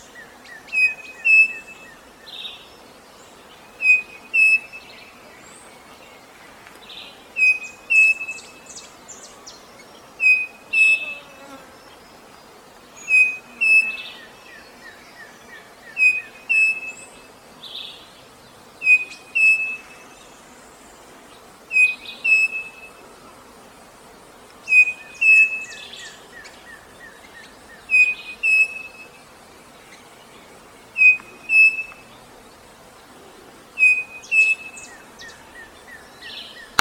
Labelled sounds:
Striped Cuckoo (Tapera naevia)
- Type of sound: song